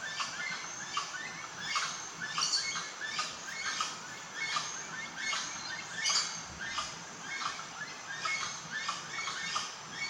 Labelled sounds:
Grey-headed Chachalaca (Ortalis cinereiceps)
- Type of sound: alarm call